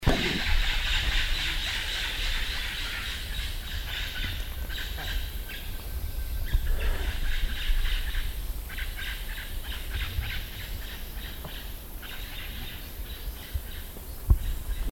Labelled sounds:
Scaly-headed Parrot (Pionus maximiliani)
- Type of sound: call
- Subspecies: melanoblepharus
- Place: Parque Nacional Itatiaia (Hotel Simon), Rio de Janeiro, Brazil
- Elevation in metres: 1080
- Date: 2004-02-19